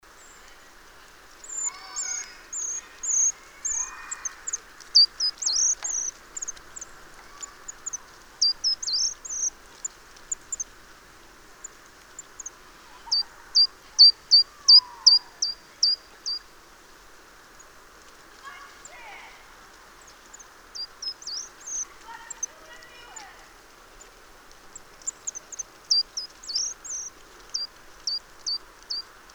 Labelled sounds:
Short-toed Treecreeper (Certhia brachydactyla)
- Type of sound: call, song
- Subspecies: brachydactyla
- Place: Warszawa (near Warsaw), Warszawa, Masovian Voivodeship, Poland
- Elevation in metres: 80
- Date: 2013-02-23 15:30
- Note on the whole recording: and mimikry Eurasian Treecreeper